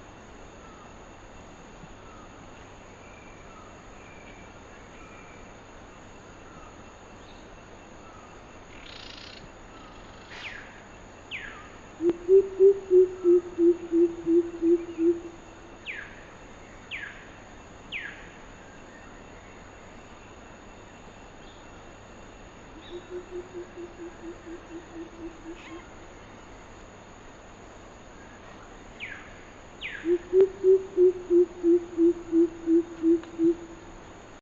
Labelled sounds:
Greater Coucal (Centropus sinensis)
- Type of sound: song